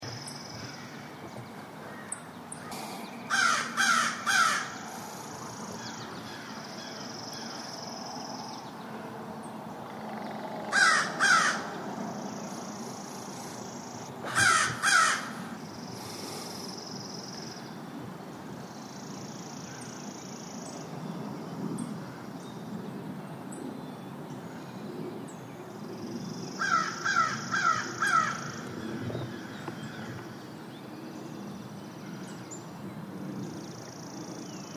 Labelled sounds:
American Crow (Corvus brachyrhynchos)
- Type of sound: call
- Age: adult
- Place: Jamestown, Chautauqua County, New York, United States
- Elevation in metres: 480
- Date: 2021-05-03 06:30
- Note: Low Cut Filter Used100 Hz. Background Species: Chipping Sparrow, American Goldfinch, Downy Woodpecker